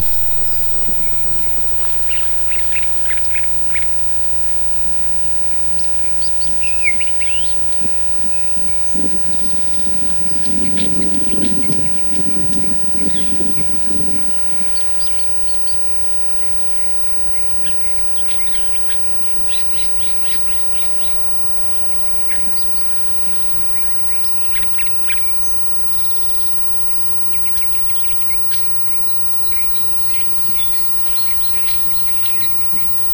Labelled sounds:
California Thrasher (Toxostoma redivivum)
- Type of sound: song
- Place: Powder Canyon, Puente Hills, Los Angeles County, California, United States
- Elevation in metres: 220
- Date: 2013-02-02 11:49
- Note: This was a soft "whisper" song by the thrasher. Normally they're much louder. Please note that within North America Aphelocoma californica is known as Western Scrub-jay, not as California Scrub-jay. It would be nice if XC would adopt names for North American birds used by the AOU